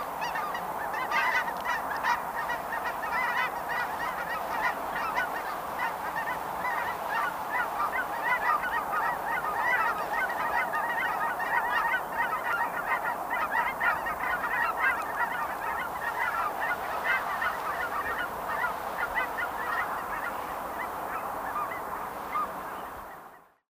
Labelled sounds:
Cackling Goose (Branta hutchinsii)
- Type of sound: flight call